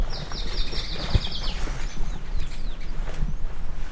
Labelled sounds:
Bar-bellied Woodpecker (Veniliornis nigriceps)
- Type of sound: call
- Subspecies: equifasciatus
- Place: Reserva Tapichalaca, Sendero Jocotoco, Zamora Chinchipe, Ecuador
- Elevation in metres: 2600
- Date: 2020-02-05 08:03